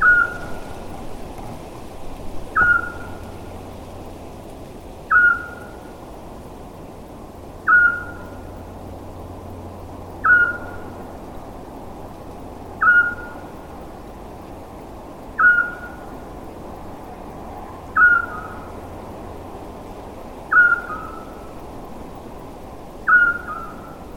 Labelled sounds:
Eurasian Scops Owl (Otus scops)
- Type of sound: song